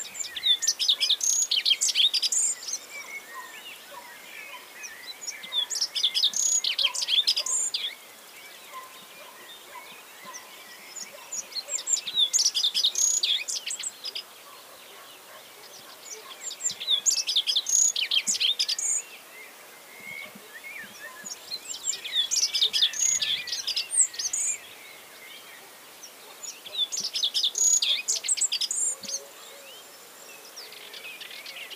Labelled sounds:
Rock Bunting (Emberiza cia)
- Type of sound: song
- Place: Tierra de Barros (near Hornachos), Badajoz, Extremadura, Spain
- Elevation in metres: 700
- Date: 2020-05-18 20:00